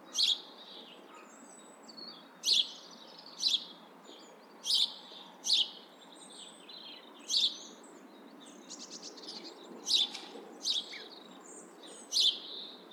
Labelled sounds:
House Sparrow (Passer domesticus)
- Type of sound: call